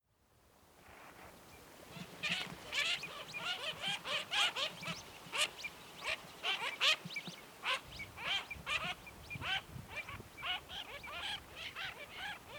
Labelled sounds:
Yellow-billed Teal (Anas flavirostris)
- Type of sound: flight call
- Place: Sajama, Departamento Autónomo de Oruro, Bolivia
- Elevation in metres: 4300
- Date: 2015-09-04 10:00